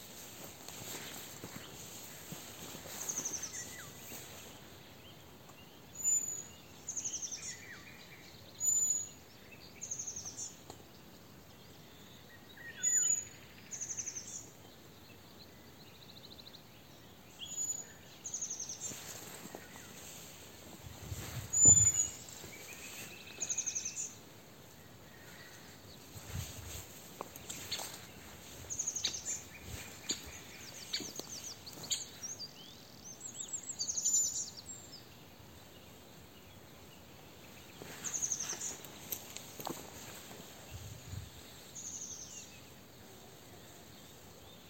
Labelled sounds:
Eurasian Blue Tit (Cyanistes caeruleus)
- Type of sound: song
- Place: Soto del Real - Reserva de la biosfera Cuencas altas de los ríos Manzanares, Lozoya y Guadarrama, Spain
- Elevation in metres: 900
- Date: 2020-05-09 9:11